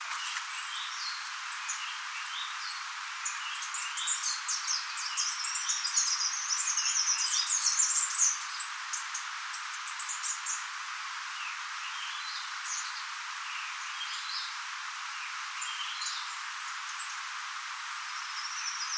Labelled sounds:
Three-striped Warbler (Basileuterus tristriatus)
- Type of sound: song
- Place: Parque Regional Barbas-Bremen, Filandia, Quindio, Colombia
- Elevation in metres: 1900
- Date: 2012-07-29 13:30